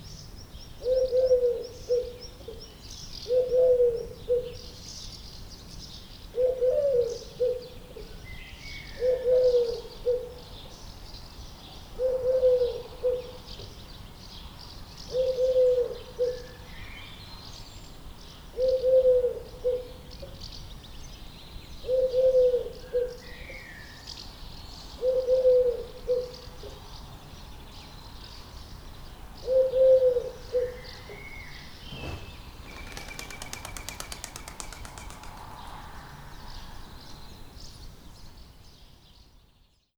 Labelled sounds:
Eurasian Collared Dove (Streptopelia decaocto)